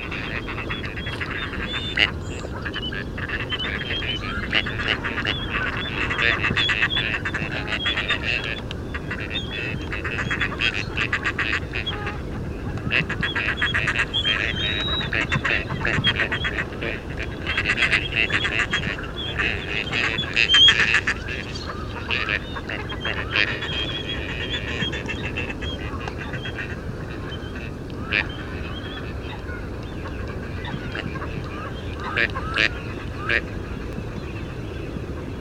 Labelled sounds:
Gadwall (Mareca strepera)
- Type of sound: call